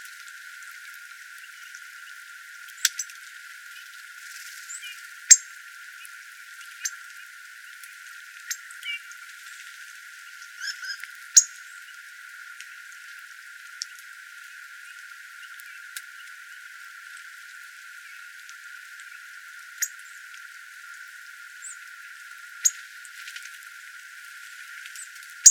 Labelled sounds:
Hawfinch (Coccothraustes coccothraustes)
- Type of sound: call